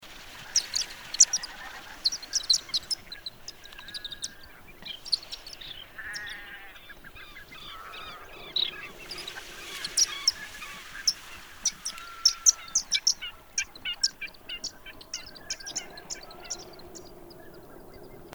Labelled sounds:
White-rumped Sandpiper (Calidris fuscicollis)
- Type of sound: call
- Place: Estancia San Gregorio, XII Region, Chile
- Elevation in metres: 10
- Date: 2011-10-26 18:00
- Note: calls from a small flock in flight